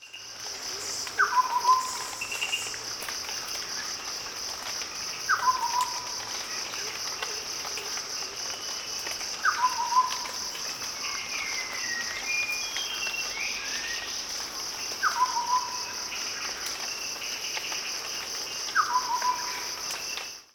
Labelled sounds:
Sri Lanka Scimitar Babbler (Pomatorhinus melanurus)
- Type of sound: song
- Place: Sinharaja Forest Reserve, Sri Lanka
- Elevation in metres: 650
- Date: 2014-05-31 08:30